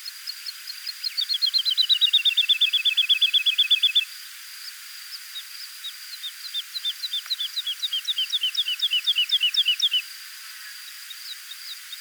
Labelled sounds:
Woodlark (Lullula arborea)
- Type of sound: song